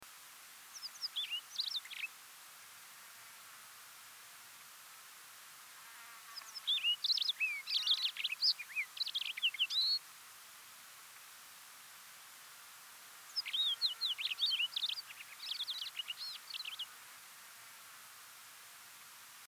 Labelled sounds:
White-throated Canary (Crithagra albogularis)
- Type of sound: song
- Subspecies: albogularis
- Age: adult
- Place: Koa Dunes (near Aggeneys), Namakwa, Northern Cape, South Africa
- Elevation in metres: 850
- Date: 2019-10-25 10:26